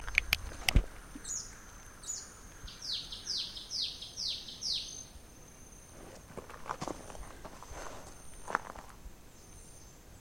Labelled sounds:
Polynesian Triller (Lalage maculosa)
- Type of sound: call
- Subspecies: pumila
- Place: Nakobelevu, Fiji
- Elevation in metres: 300
- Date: 2010-09-18